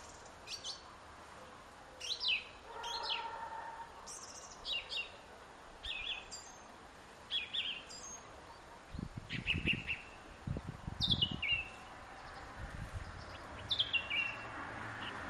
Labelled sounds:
Song Thrush (Turdus philomelos)
- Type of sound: song